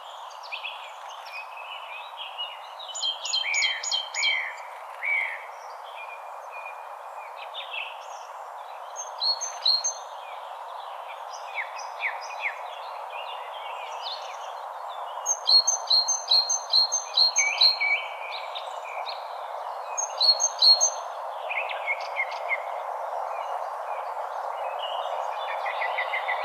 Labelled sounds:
Great Tit (Parus major)